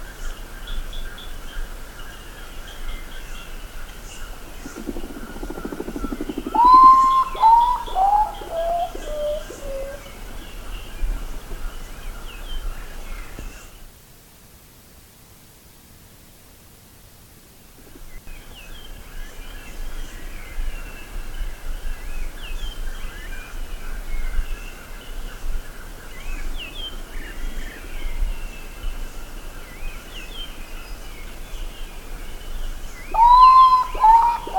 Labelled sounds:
Common Potoo (Nyctibius griseus)